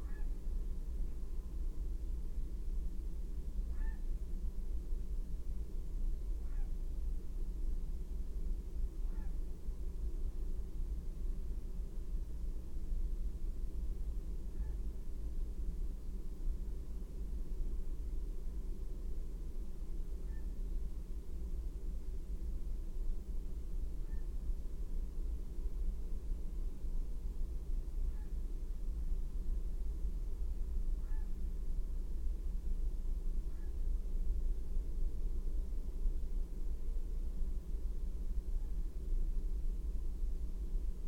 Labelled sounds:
Grey Heron (Ardea cinerea)
- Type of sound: nocturnal flight call